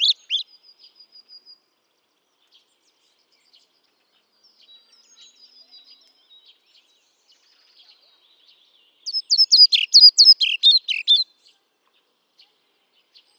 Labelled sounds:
European Pied Flycatcher (Ficedula hypoleuca)
- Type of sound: song